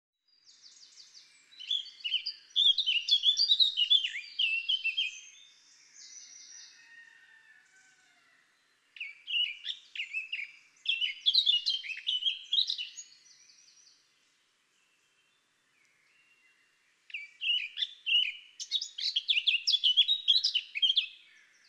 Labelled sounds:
Eurasian Blackcap (Sylvia atricapilla)
- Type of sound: song
- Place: Bonheiden, Antwerpen, Vlaanderen, Belgium
- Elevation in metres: 10
- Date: 2017-07-16 05:45